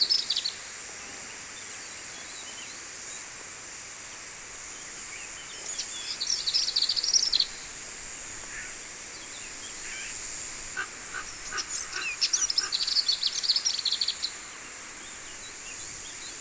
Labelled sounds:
Marmora's Warbler (Curruca sarda)
- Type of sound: song